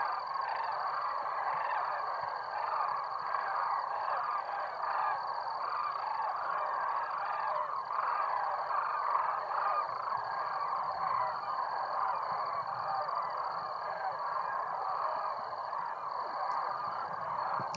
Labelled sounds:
Sandhill Crane (Antigone canadensis)